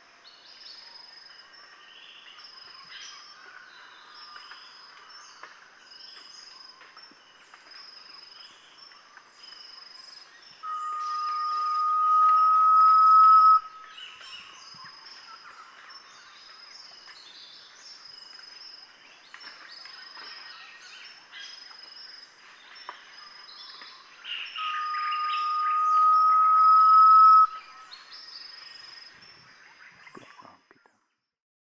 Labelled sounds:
Black-crowned Pitta (Erythropitta ussheri)
- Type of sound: song